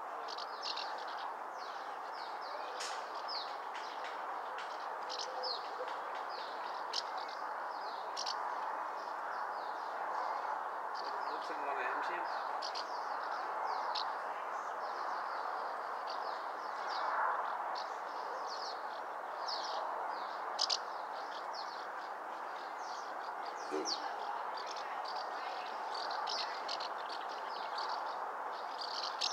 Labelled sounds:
Common House Martin (Delichon urbicum)
- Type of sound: flight call